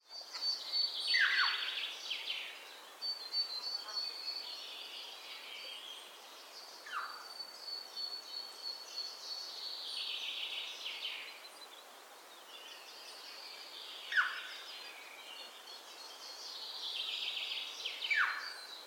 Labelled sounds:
European Green Woodpecker (Picus viridis)
- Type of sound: begging call
- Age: juvenile
- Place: Noteć Forest, Greater Poland Voivodeship, Poland
- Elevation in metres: 70
- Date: 2022-06-08 12:00
- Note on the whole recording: pine forest with a wet fragment, 3 ind. flying